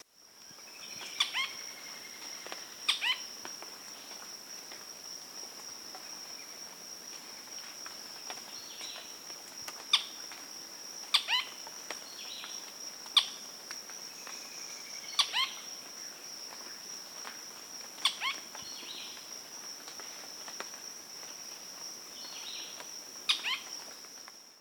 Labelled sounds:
Olive-backed Foliage-gleaner (Automolus infuscatus)
- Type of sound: call
- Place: Porto Alegre camp -- Biological Dynamics of Forest Fragments Project, Brazil
- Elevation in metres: 130
- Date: 2018-07-04 06:32